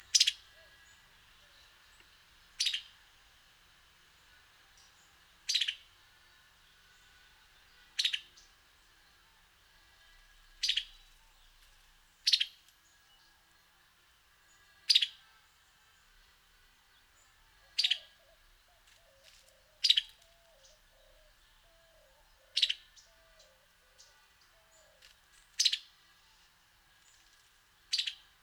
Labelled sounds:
Summer Tanager (Piranga rubra)
- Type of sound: call
- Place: MEX, Oax, oaxaca Jardin Botanico, Mexico
- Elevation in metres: 1600
- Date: 2020-12-27 12:30